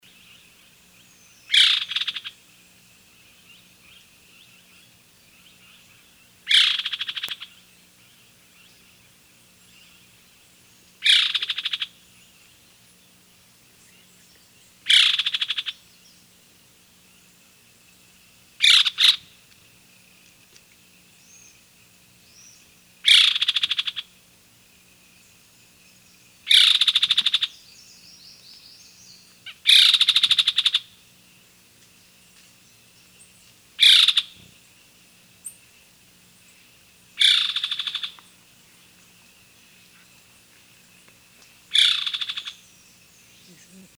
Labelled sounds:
Masked Trogon (Trogon personatus)
- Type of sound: male alarm
- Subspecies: assimilis
- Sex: male
- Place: Pichincha: Tandayapa ridge 3 km SSW Tandayapa, Ecuador
- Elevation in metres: 2300
- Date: 1993-09-22 7:16